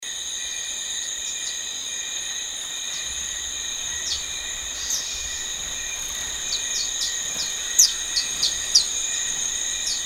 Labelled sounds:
Forest Swallow (Petrochelidon fuliginosa)
- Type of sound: call
- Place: Korup National Park, Cameroon
- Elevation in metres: 100
- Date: 2012-03-29